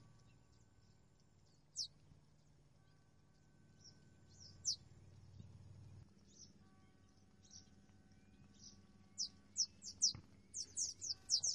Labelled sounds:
Black-headed Weaver (Ploceus melanocephalus)